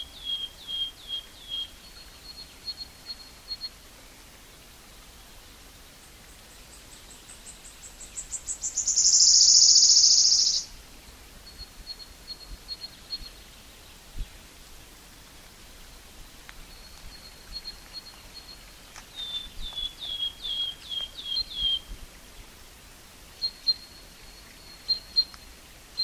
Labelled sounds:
Wood Warbler (Phylloscopus sibilatrix)